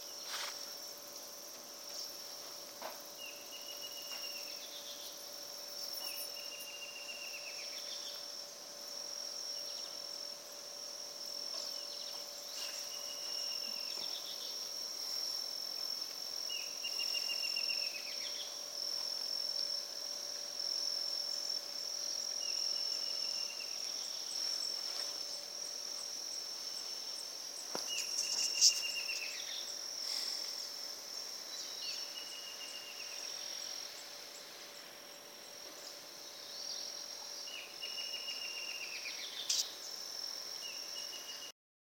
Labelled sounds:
Spix's Warbling Antbird (Hypocnemis striata)
- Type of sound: song